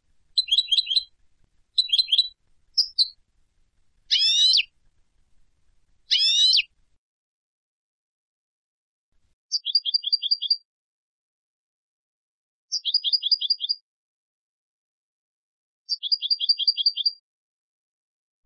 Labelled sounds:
European Goldfinch (Carduelis carduelis)
- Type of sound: song